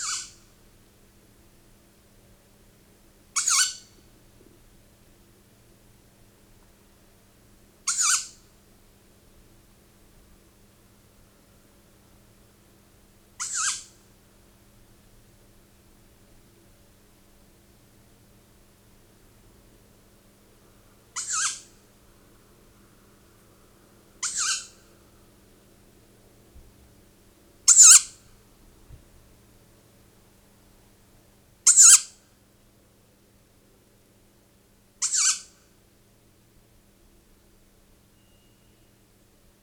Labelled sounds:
Tawny Owl (Strix aluco)
- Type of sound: call